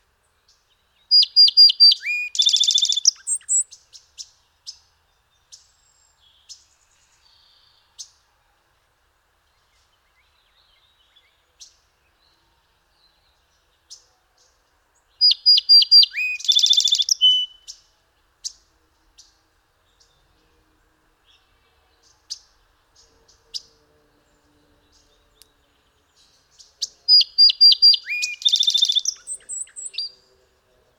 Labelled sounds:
Song Sparrow (Melospiza melodia)
- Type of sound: song
- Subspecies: mexicana
- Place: Mx, Distrito Federal, Lomas de Bezares, Calle Colina, Mexico
- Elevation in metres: 2400
- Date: 2019-02-24 09:30